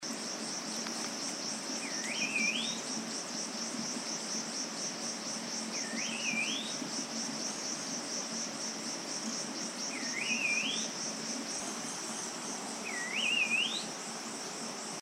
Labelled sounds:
Blue-winged Laughingthrush (Trochalopteron squamatum)
- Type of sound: call
- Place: Kohima, Nagaland, India
- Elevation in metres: 1700
- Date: 2018-11-04 12:30
- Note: I only had a glimpses of it. But it called for long time from different locations